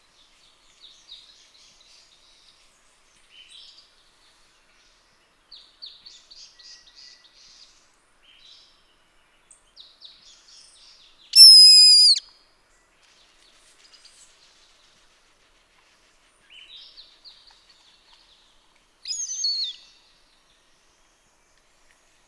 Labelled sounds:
White-rumped Hawk (Parabuteo leucorrhous)
- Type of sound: call